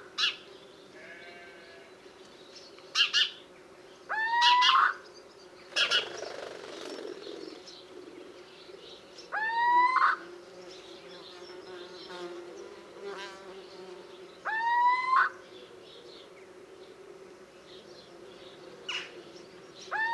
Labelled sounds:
Little Owl (Athene noctua)
- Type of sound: song